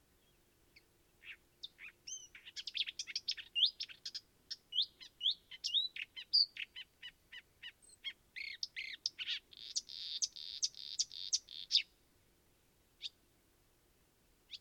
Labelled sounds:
Marsh Warbler (Acrocephalus palustris)
- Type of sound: song
- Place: Hålanda, Ale Municipality, Västra Götaland County, Sweden
- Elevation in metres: 50
- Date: 2011-06-11 23:30